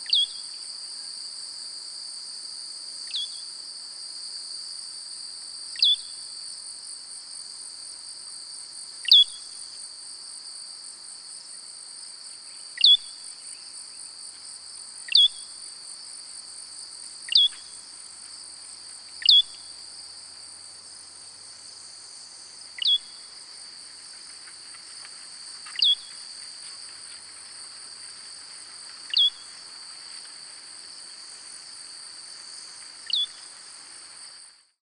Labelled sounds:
Singing Cisticola (Cisticola cantans)
- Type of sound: song